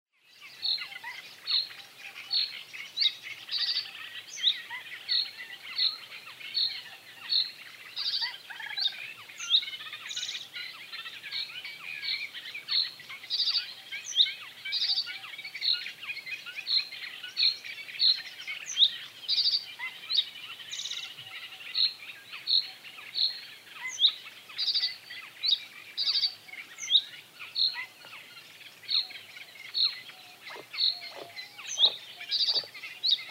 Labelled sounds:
Little Crake (Zapornia parva)
- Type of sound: female song
- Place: Dalbyviken, Uppland, Sweden
- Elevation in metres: 50
- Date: 2012-06-08 01:30